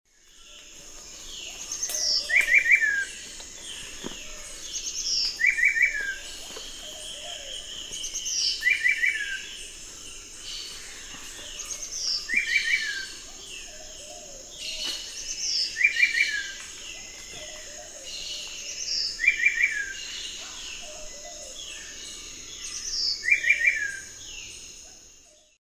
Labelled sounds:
White-breasted Wood Wren (Henicorhina leucosticta)
- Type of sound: song
- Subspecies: hauxwelli
- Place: Napo: Río Hollín 17 road km NE Archidona, Ecuador
- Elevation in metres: 750